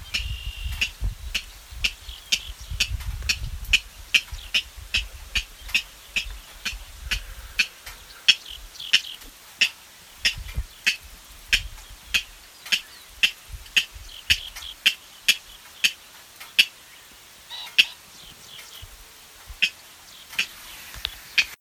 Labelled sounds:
King Rail (Rallus elegans)
- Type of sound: call